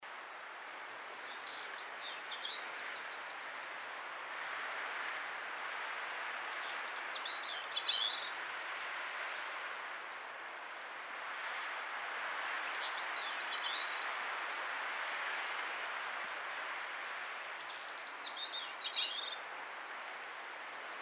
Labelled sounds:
Bicknell's Thrush (Catharus bicknelli)
- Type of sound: call, song
- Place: Indian Lake, Hamilton County, New York, United States
- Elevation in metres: 1100
- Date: 2015-05-30 12:30
- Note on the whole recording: Song in response to playback from an unseen bird in understory of spruce-dominated forest at mountain peak. Some wind